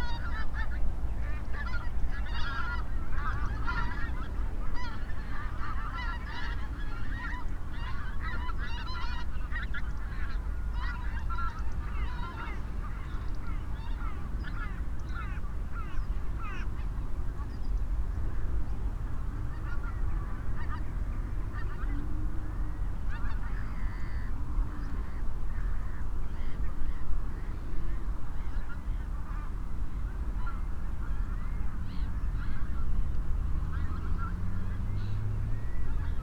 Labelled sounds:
Pink-footed Goose (Anser brachyrhynchus)